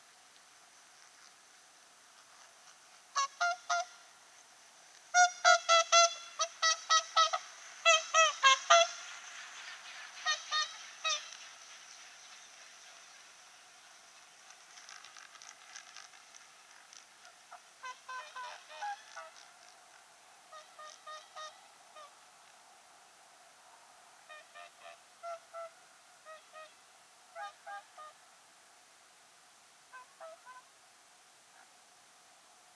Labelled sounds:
Whooper Swan (Cygnus cygnus)
- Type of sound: flight call
- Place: Tacumshin Lake (East End), County Wexford, Ireland
- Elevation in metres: 0
- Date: 2024-01-13 18:30